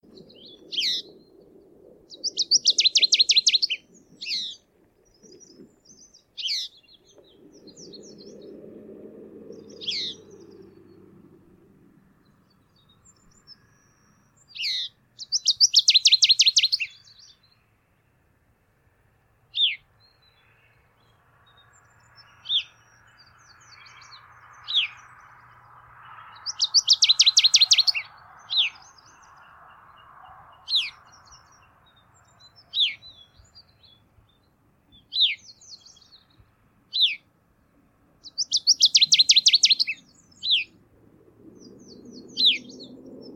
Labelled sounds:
Northern Waterthrush (Parkesia noveboracensis)
- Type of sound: song
- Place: Nome Eastside Park, Nome, Alaska, United States
- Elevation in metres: 0
- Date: 2018-05-25 08:00